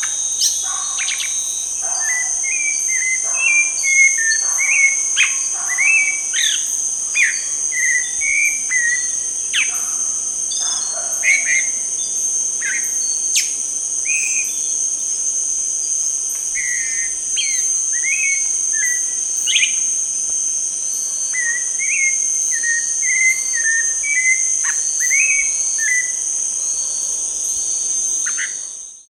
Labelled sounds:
Cocoa Thrush (Turdus fumigatus)
- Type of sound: song